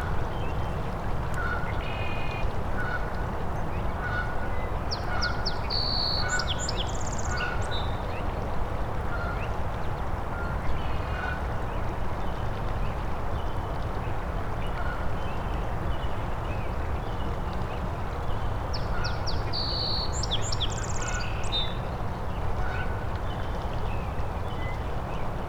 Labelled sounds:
Song Sparrow (Melospiza melodia)
- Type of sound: song